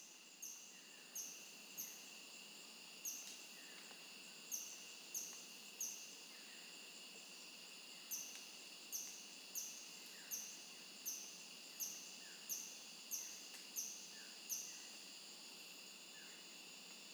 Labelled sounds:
Painted Tody-Flycatcher (Todirostrum pictum)
- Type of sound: call
- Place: Saül, French Guiana
- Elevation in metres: 220
- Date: 2023-05-27